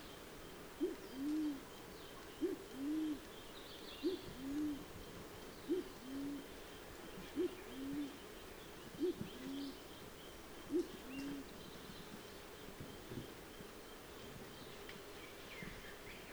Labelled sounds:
Band-tailed Pigeon (Patagioenas fasciata)
- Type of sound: song